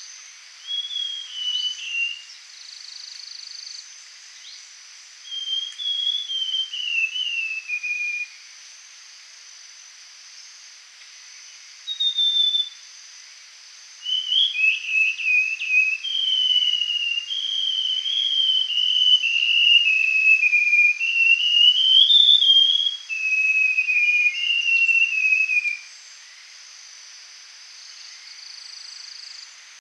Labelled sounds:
Black Shama (Copsychus cebuensis)
- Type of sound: song
- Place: Nug-As Forest, Alcoy, Cebu, Central Visayas, Philippines
- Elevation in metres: 750
- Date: 2020-03-04 12:49